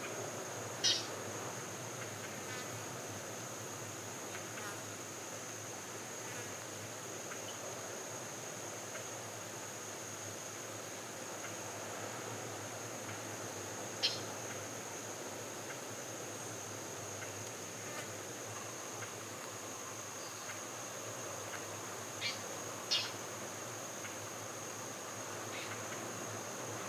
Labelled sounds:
Yellow-breasted Chat (Icteria virens)
- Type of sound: call